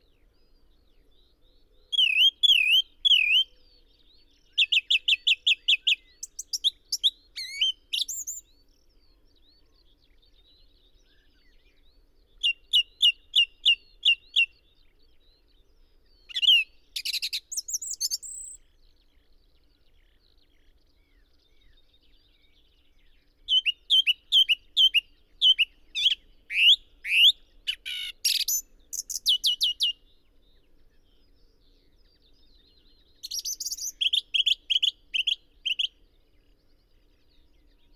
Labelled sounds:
Song Thrush (Turdus philomelos)
- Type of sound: song